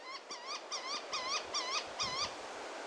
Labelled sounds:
Levant Sparrowhawk (Accipiter brevipes)
- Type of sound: call
- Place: Tbilisi, Lisi Lake Green Zone, Georgia
- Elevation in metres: 650
- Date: 2018-06-02 08:30